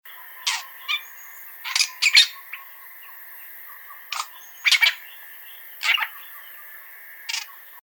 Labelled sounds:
Crested Drongo (Dicrurus forficatus)
- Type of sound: call
- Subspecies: forficatus
- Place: Anjozorobe, Mananara Lodge, Madagascar
- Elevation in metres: 1300
- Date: 2012-11-16